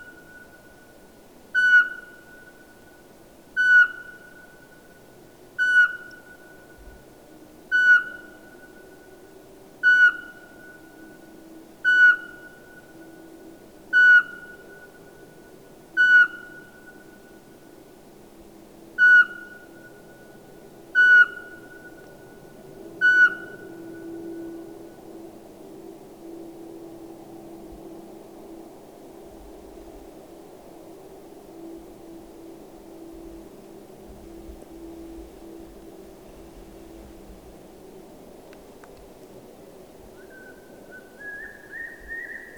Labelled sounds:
Eurasian Pygmy Owl (Glaucidium passerinum)